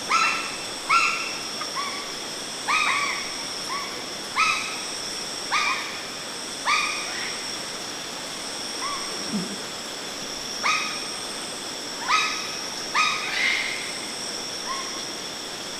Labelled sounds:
Grey Crow (Corvus tristis)